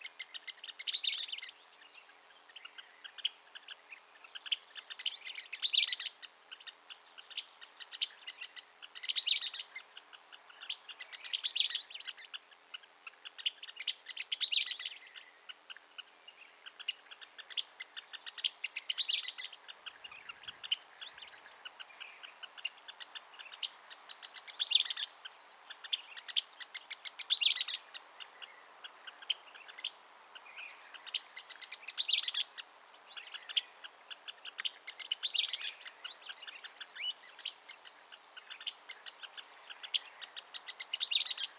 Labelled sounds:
Western Kingbird (Tyrannus verticalis)
- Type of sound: dawn song